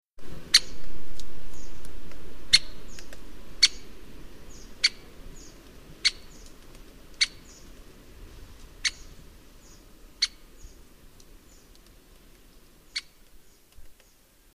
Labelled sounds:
Crimson-breasted Woodpecker (Dryobates cathpharius)
- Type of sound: call
- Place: Khecheoperi Lake, Sikkim, India
- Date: 2006-01-28